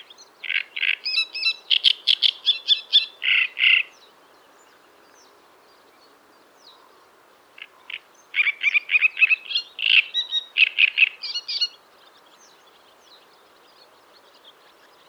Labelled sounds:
Great Reed Warbler (Acrocephalus arundinaceus)
- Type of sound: song